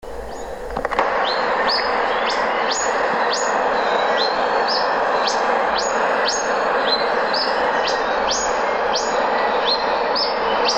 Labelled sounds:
Yellow-throated Bush Tanager (Chlorospingus flavigularis)
- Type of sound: song
- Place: Parque Nacional Podocarpus - Sector Río Bombuscaro (Zamora Chinchipe), Ecuador
- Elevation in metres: 1000
- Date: 1998-11-20 07:00
- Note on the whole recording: Visitor Centre